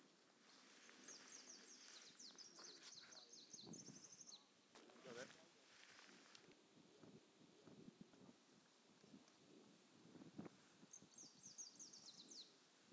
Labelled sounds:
Greenish Warbler (Phylloscopus trochiloides)
- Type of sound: song
- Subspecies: viridanus
- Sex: male
- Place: Turton Golf Club, Blackburn with Darwen, England, United Kingdom
- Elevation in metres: 240
- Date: 2013-06-13 17:00